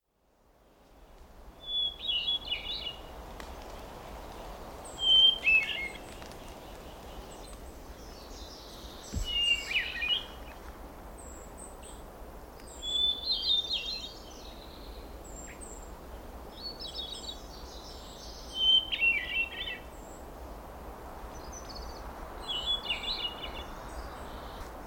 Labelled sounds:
Hermit Thrush (Catharus guttatus)
- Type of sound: song
- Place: South Fork Trail, Portal, Cochise County, Arizona, United States
- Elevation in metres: 1500
- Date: 2017-05-10 08:30
- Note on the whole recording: Moving through deciduous trees in the riparian zone of Cave Creek, Cochise County, AZ . Originally posted as Swainson's Thrush